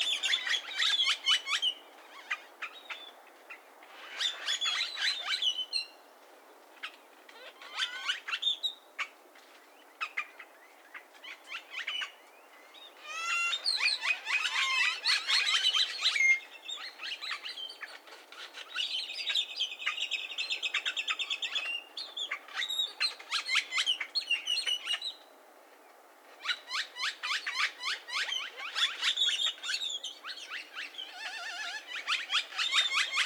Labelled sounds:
Great-tailed Grackle (Quiscalus mexicanus)